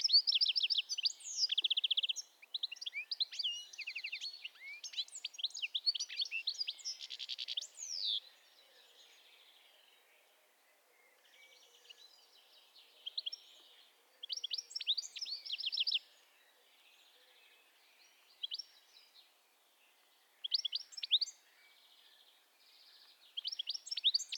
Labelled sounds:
European Goldfinch (Carduelis carduelis)
- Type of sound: song